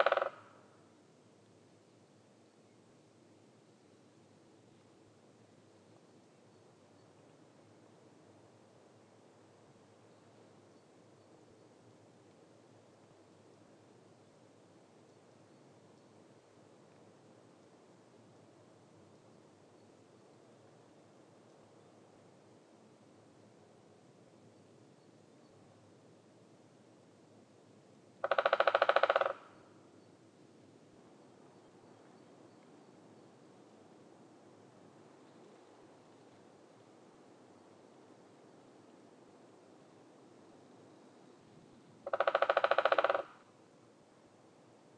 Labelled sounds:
Eurasian Three-toed Woodpecker (Picoides tridactylus)
- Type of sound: drumming